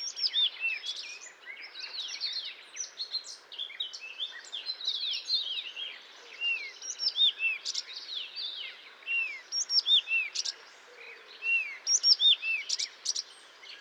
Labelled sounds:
Blyth's Reed Warbler (Acrocephalus dumetorum)
- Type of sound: song